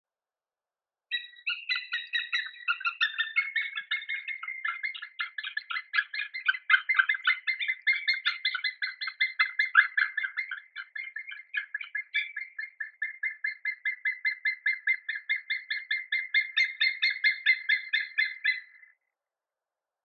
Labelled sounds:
White-tailed Eagle (Haliaeetus albicilla)
- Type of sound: song of pair
- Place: Warsaw, Poland
- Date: 2009-01-23 14:00
- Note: song of pair in duet, male dominating, female in background - harsh